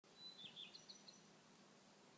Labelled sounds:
Common Redstart (Phoenicurus phoenicurus)
- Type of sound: song
- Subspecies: phoenicurus
- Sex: male
- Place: Spoleto, Provincia di Perugia, Umbria, Italy
- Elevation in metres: 600
- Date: 2016-06-22 18:00
- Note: Bird singing in an olive grove